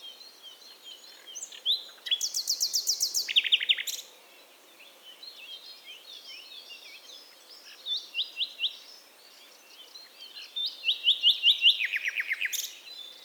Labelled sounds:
Common Nightingale (Luscinia megarhynchos)
- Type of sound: song